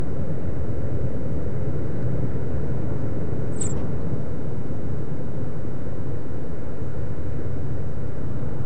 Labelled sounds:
Common Blackbird (Turdus merula)
- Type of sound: flight call
- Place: Tacumshane, Wexford, County Wexford, Ireland
- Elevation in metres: 0
- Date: 2021-12-22 08:00